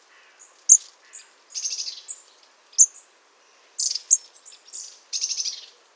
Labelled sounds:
Long-tailed Tit (Aegithalos caudatus)
- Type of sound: flight call
- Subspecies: europaeus
- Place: Gif-sur-Yvette, Essonne, Île-de-France, France
- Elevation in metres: 70
- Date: 2019-12-30 08:30